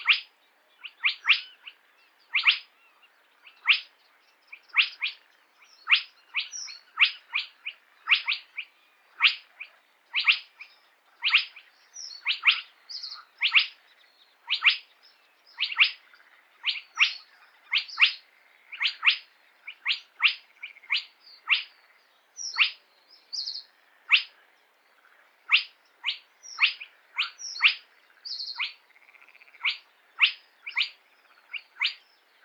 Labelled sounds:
Spotted Crake (Porzana porzana)
- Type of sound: song